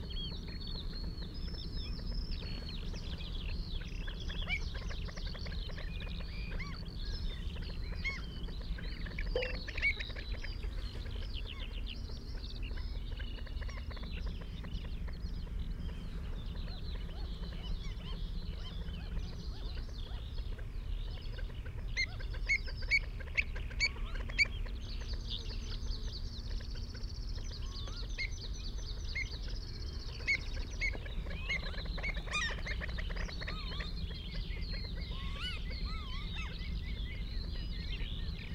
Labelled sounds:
Pied Avocet (Recurvirostra avosetta)
- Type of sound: call
- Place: Morups Tånge, Hallands län, Sweden
- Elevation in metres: 0
- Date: 2015-06-12 16:00